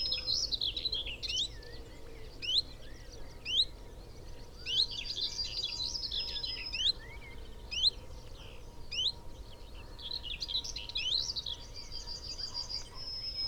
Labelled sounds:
Common Chiffchaff (Phylloscopus collybita)
- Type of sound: call